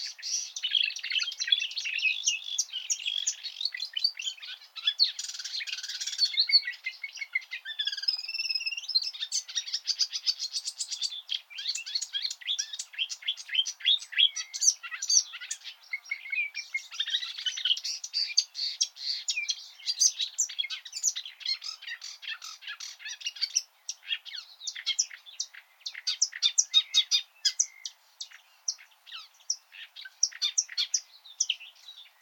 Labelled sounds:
Marsh Warbler (Acrocephalus palustris)
- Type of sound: song